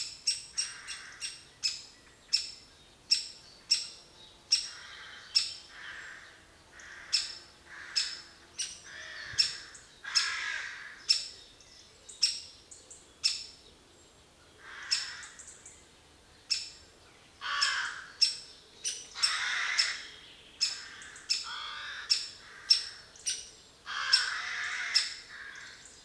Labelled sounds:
Great Spotted Woodpecker (Dendrocopos major)